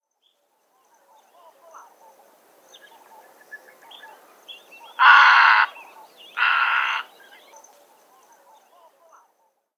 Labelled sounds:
Western Reef Heron (Egretta gularis)
- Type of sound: call
- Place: Nhacra, Oio, Guinea-Bissau
- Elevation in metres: 10
- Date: 2020-01-11 10:21